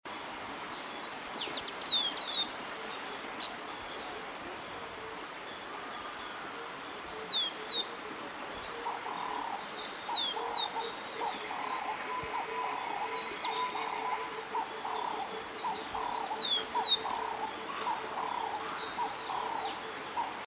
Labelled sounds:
Southern Citril (Crithagra hyposticta)
- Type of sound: call
- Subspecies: brittoni
- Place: Endebess, Trans-Nzoia County, Kenya
- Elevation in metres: 1900
- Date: 2017-12-06 07:00